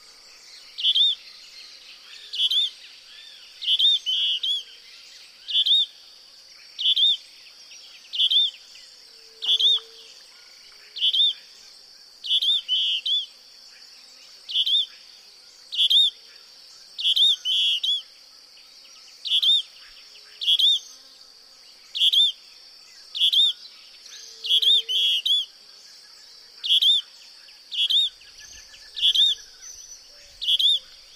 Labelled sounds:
Yellow-bellied Elaenia (Elaenia flavogaster)
- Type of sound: song
- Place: Reserva Ecológica de Guapi Açu (REGUA), RJ, Brazil
- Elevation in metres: 30
- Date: 2015-11-01 06:05